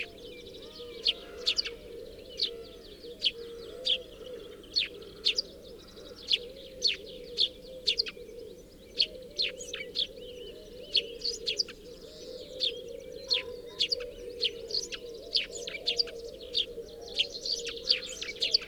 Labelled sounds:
Eurasian Tree Sparrow (Passer montanus)
- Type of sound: call
- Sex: female, male
- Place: Ryedale District (near Helperthorpe), North Yorkshire, England, United Kingdom
- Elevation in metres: 80
- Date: 2013-06-14 04:37